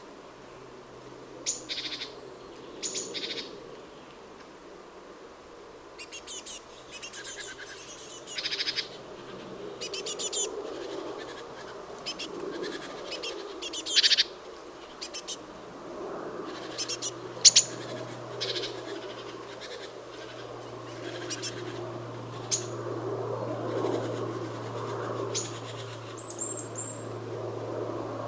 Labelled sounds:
Great Tit (Parus major)
- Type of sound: alarm call